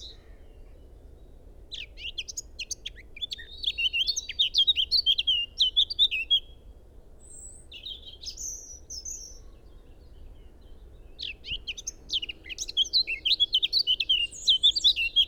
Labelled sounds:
Eurasian Blackcap (Sylvia atricapilla)
- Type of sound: song